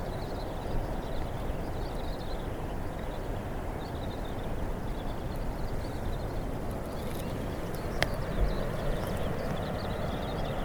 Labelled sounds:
Cape Rockjumper (Chaetops frenatus)
- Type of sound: call